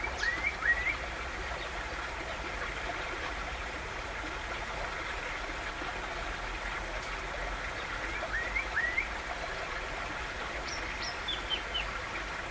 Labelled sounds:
Olive Bushshrike (Chlorophoneus olivaceus)
- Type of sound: call
- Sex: male
- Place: Camdeboo Local Municipality (near Adendorp), Western District, Eastern Cape, South Africa
- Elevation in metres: 700
- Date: 2020-02-10 08:30